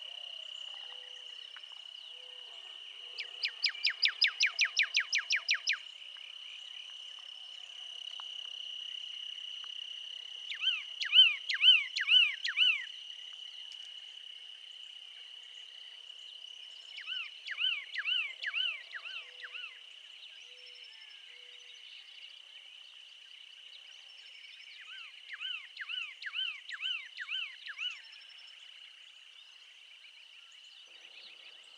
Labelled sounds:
Pyrrhuloxia (Cardinalis sinuatus)
- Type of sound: song